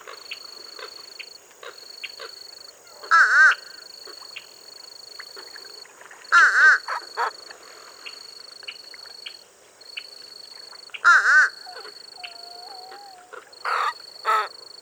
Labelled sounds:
Fish Crow (Corvus ossifragus)
- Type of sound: call